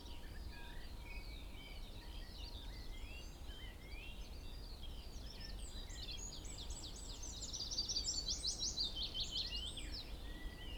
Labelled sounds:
Willow Warbler (Phylloscopus trochilus)
- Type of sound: song